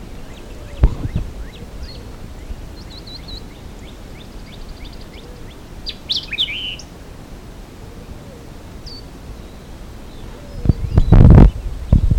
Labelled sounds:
White-eyed Vireo (Vireo griseus)
- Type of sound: song